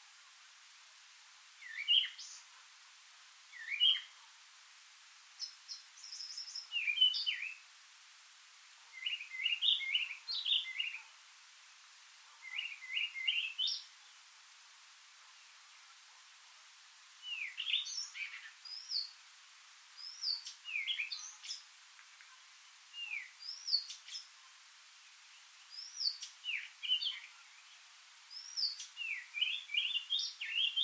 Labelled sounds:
Cape Robin-Chat (Cossypha caffra)
- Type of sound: song